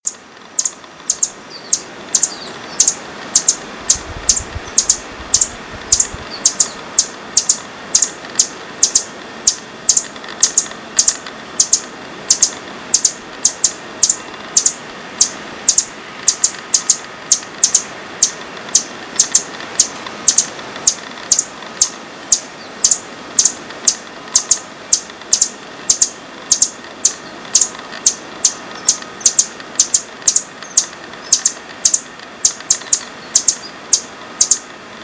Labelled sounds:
Red Fody (Foudia madagascariensis)
- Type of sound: alarm call
- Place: Saint-Denis, Saint Denis, France
- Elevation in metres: 1300
- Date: 2016-02-28 14:30
- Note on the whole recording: Alarm call given in response to harsh calls by Reunion Grey White-Eye. These species were feeding in a mixed foraging flock with Reunion Bulbul and Mascarene Paradise Flycatcher